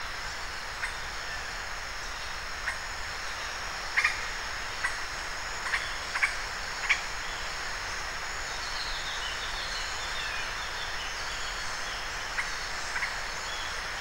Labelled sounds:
Crimson-crested Woodpecker (Campephilus melanoleucos)
- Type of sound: call
- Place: Carajás, Aguas Claras area, Pará, Brazil
- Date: 2005-01-21 07:30
- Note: ID certainty 80%. (Archiv. tape 357 side A track 27 seq. A)